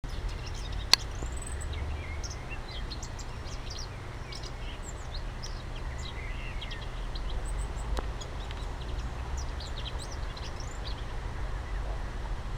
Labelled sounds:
Common Whitethroat (Curruca communis)
- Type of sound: song
- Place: Simferopol, Ukraine
- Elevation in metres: 260
- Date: 2018-06-07 10:30